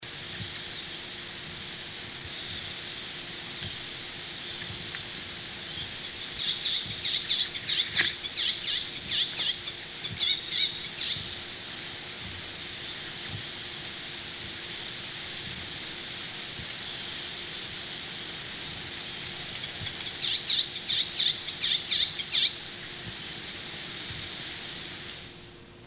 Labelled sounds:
Grass-green Tanager (Chlorornis riefferii)
- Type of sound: song
- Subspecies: elegans
- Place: Huánuco: Carpish Tunnel, Peru
- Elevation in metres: 2760
- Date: 1983-08-03